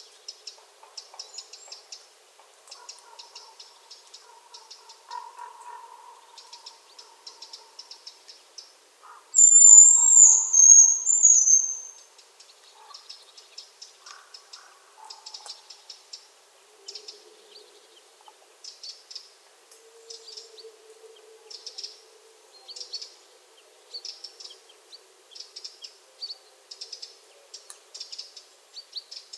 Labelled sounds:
Hazel Grouse (Tetrastes bonasia)
- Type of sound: song